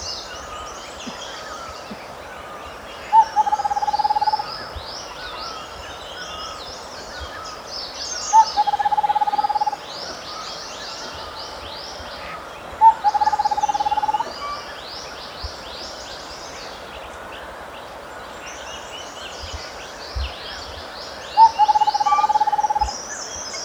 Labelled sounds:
White-browed Scimitar Babbler (Pomatorhinus schisticeps)